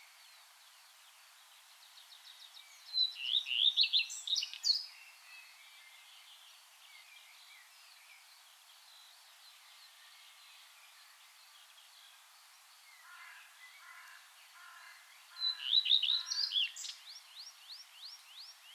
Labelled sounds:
Common Redstart (Phoenicurus phoenicurus)
- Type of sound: song